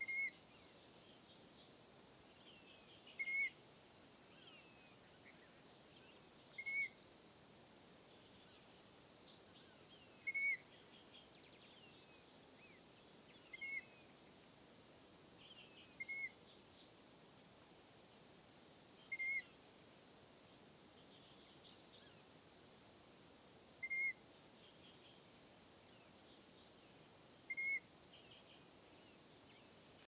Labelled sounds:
Long-eared Owl (Asio otus)